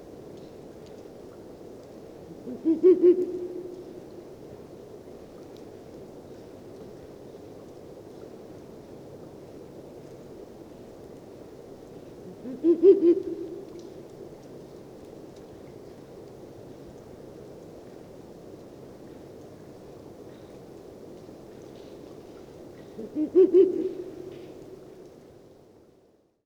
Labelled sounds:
Ural Owl (Strix uralensis)
- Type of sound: song